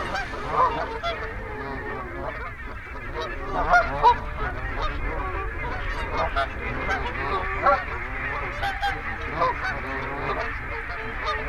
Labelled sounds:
Barnacle Goose (Branta leucopsis)